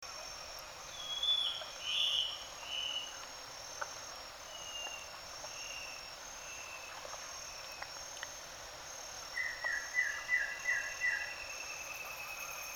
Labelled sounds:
Black-spotted Bare-eye (Phlegopsis nigromaculata)
- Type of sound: song
- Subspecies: nigromaculata
- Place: Purus River, Boca do Acre, State of Amazonas, Brazil
- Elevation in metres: 150
- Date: 2016-05-18 06:30
- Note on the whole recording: FCF01735 - Fonoteca Casa da Floresta